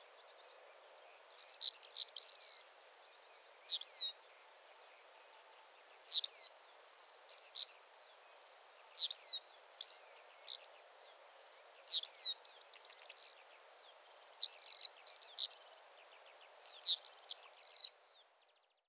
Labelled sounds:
Eurasian Skylark (Alauda arvensis)
- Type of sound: call